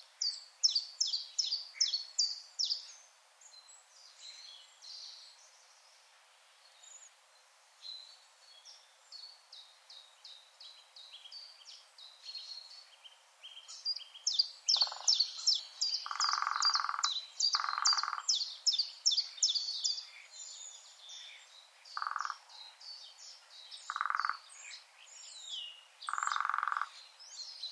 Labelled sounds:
Lesser Spotted Woodpecker (Dryobates minor)
- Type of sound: drumming